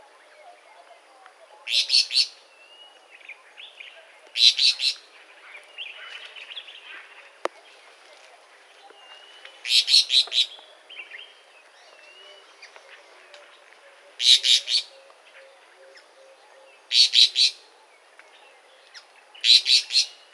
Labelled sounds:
Yellow-billed Shrike (Corvinella corvina)
- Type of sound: song
- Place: Coagri, Quinhámel, Biombo, Guinea-Bissau
- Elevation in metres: 10
- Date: 2020-02-20 08:00